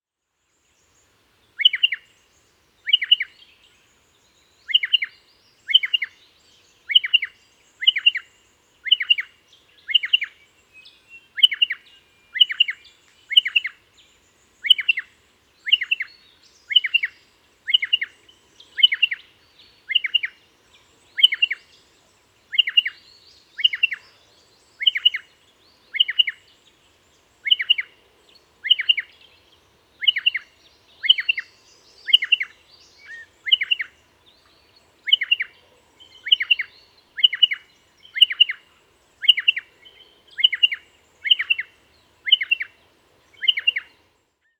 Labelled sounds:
Striated Pardalote (Pardalotus striatus)
- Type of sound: song
- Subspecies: substriatus
- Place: Tomingley Rd, Dryandra Woodland, Western Australia, Australia
- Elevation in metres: 340
- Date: 2017-07-25 08:00